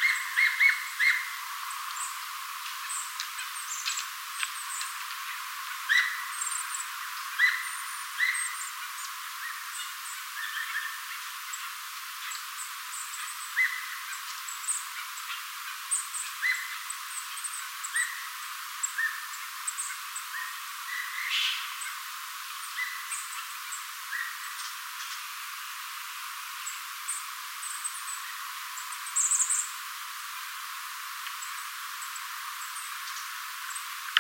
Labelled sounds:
Canada Jay (Perisoreus canadensis)
- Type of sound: call